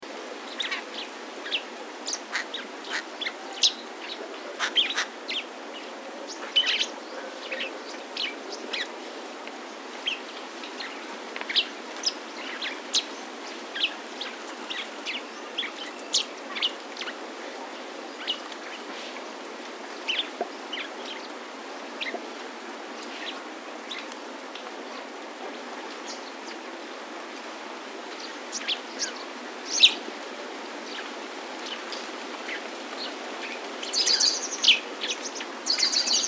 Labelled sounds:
Yellow-throated Sparrow (Gymnoris xanthocollis)
- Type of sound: call
- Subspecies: xanthocollis
- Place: Mt Abu, Rajasthan, India
- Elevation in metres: 1300
- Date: 2013-01-24 07:25